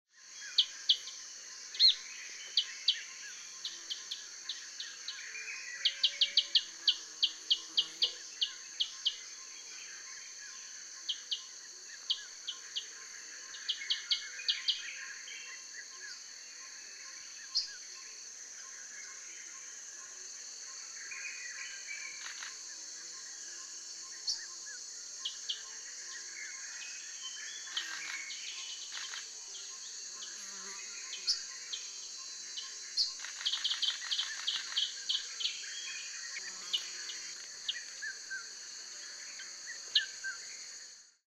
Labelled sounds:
Green-throated Sunbird (Chalcomitra rubescens)
- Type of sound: song
- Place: Mad Man's crossing, Jimbe drainage, North-western province, Zambia
- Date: 2019-09-23 07:00